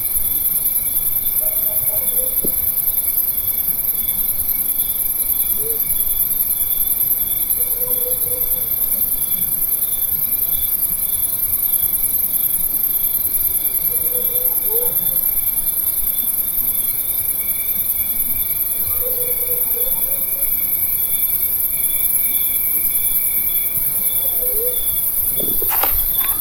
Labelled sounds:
Striped Owl (Asio clamator)
- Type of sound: song